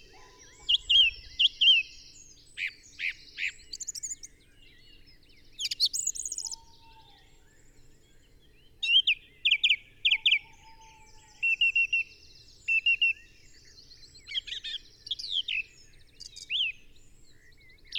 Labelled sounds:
Song Thrush (Turdus philomelos)
- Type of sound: song